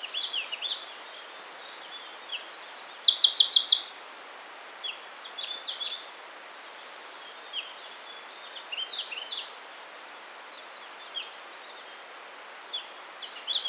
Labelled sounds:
Indian Blue Robin (Larvivora brunnea)
- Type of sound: song